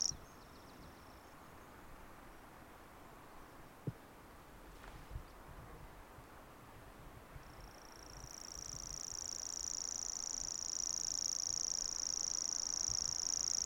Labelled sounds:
Common Grasshopper Warbler (Locustella naevia)
- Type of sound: song